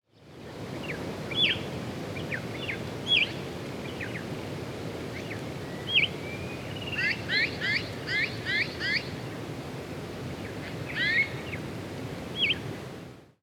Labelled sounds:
Dusky Woodswallow (Artamus cyanopterus)
- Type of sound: call
- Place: Lune River, Huon Valley Council, Tasmania, Australia
- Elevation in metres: 50
- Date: 2019-08-17 18:00